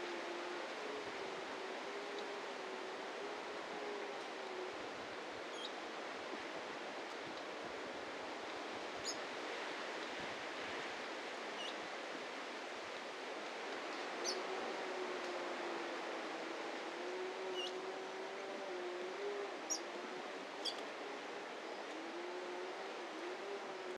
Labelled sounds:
Rufous-winged Tanager (Tangara lavinia)
- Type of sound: call